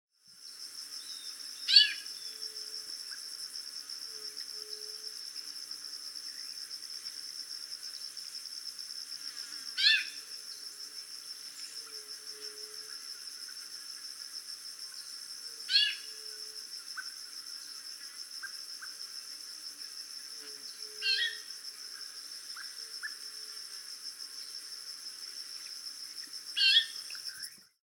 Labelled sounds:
Creamy-bellied Thrush (Turdus amaurochalinus)
- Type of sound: call
- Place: North-east of Taco Pozo, Chaco, Argentina
- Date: 2013-10-22 17:00
- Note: ID certainty 70% (at least in the background the more usual call of this species)